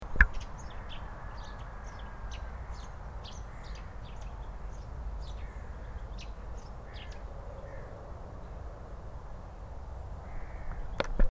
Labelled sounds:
Eurasian Tree Sparrow (Passer montanus)
- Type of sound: song
- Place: Great Britain (near Carsington), Derbyshire, England, United Kingdom
- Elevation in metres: 200
- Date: 2019-12-04 11:30